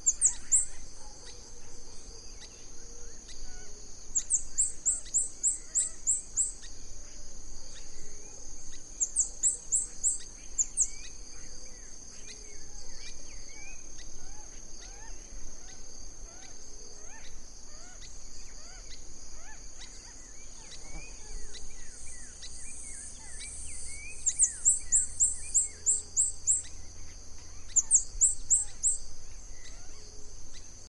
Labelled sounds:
White-chinned Sapphire (Chlorestes cyanus)
- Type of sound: song